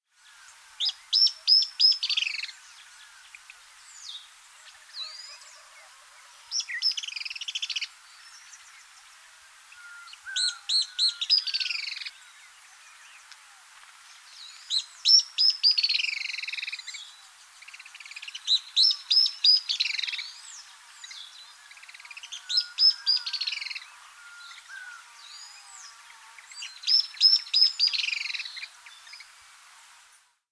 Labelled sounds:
Line-cheeked Spinetail (Cranioleuca antisiensis)
- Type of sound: song
- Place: Abra Porculla, Piura, Peru
- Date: 2007-12-26 07:45
- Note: ID certainty 100%. (Archiv. tape 522 side A track 28 seq. A)